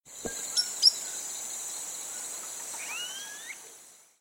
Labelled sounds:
Solitary Sandpiper (Tringa solitaria)
- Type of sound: flight call
- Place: Roura, Beauséjour, French Guiana
- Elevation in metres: 110
- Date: 2019-09-02 09:30